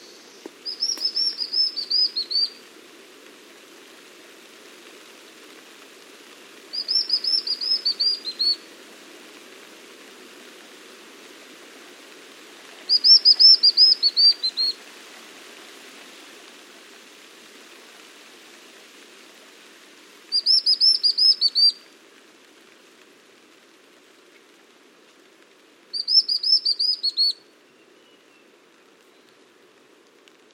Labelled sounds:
White-bibbed Antbird (Myrmoderus loricatus)
- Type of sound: song
- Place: Boa Nova wet forest, Bahia, Brazil
- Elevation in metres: 800
- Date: 2017-03-16 08:30